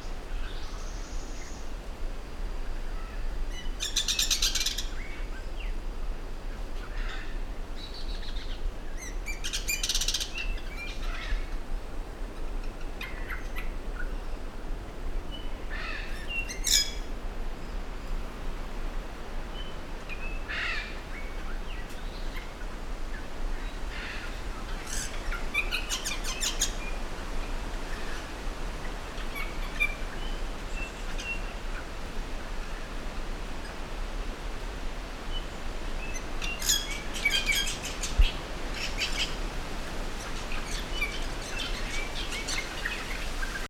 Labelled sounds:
White-streaked Honeyeater (Trichodere cockerelli)
- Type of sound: call